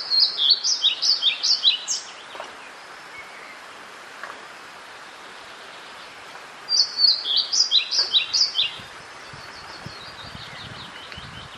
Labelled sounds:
European Pied Flycatcher (Ficedula hypoleuca)
- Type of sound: song